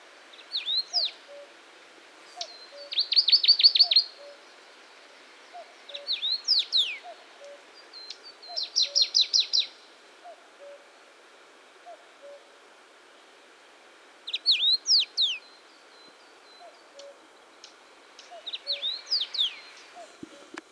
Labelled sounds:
Common Rosefinch (Carpodacus erythrinus)
- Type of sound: song
- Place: Bol'shaya Rechka, Irkutsky District, Irkutskaya oblast', Russian Federation
- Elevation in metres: 460
- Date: 2019-06-18 11:00